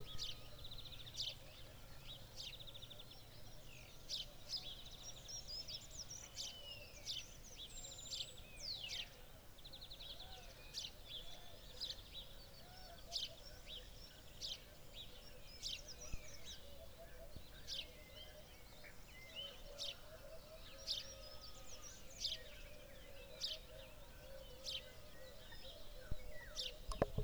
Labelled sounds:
Eurasian Hoopoe (Upupa epops)
- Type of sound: song
- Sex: male
- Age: adult
- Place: Montados de Foros da Tojeira, Portugal
- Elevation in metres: 170
- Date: 2023-03-18 07:39